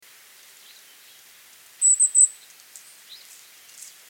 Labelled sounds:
Golden-crowned Kinglet (Regulus satrapa)
- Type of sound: call
- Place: Powderhorn Park, Minneapolis, Hennepin, Minnesota, United States
- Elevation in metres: 260
- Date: 2012-10-15 08:39